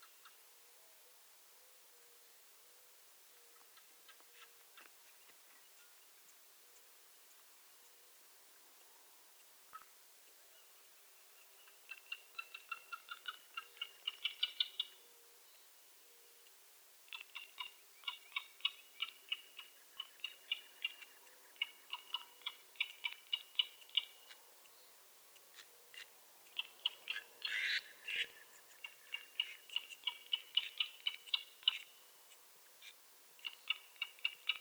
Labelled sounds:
Cactus Wren (Campylorhynchus brunneicapillus)